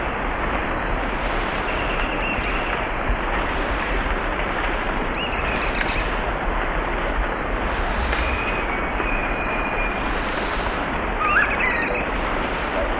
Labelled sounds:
Cliff Flycatcher (Hirundinea ferruginea)
- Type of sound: call?
- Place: La Escalera, Sierra de Lema, Bolívar, Venezuela
- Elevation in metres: 1300
- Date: 1994-07-14